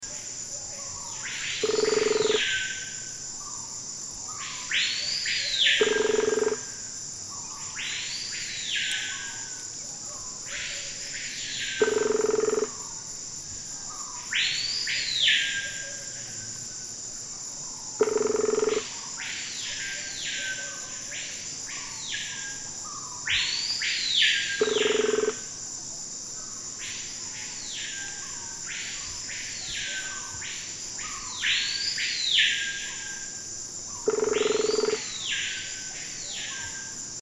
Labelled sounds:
Chestnut Woodpecker (Celeus elegans)
- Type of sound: drumming
- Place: Saracá Taquera National Forest, State of Pará, Brazil
- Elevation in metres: 170
- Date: 2020-10-24 07:30